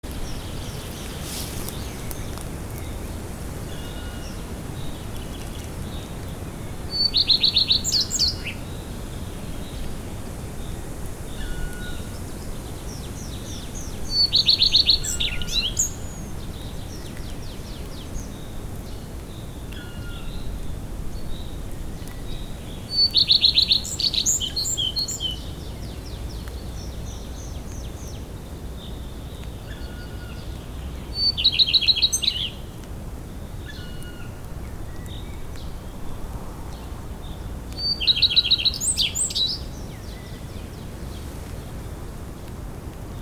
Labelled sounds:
Common Redstart (Phoenicurus phoenicurus)
- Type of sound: song
- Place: Sterlibashevskiy rayon, Respublika Bashkortostan, Russian Federation
- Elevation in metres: 440
- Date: 2016-05-04 05:00